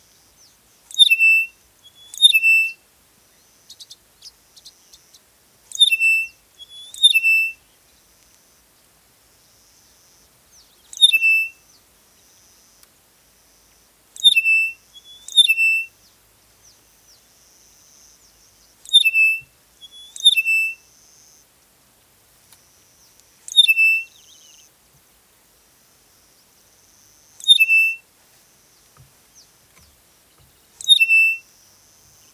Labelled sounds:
Rosy-patched Bushshrike (Telophorus cruentus)
- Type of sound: song
- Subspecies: cathemagmenus
- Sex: male
- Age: adult
- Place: Amboseli National Park, Kajiado County, Kenya
- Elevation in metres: 1100
- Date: 2024-01-13 12:25
- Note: Bird calling from low bush in open savannah. Recording amplified and high pass filter applied using Audacity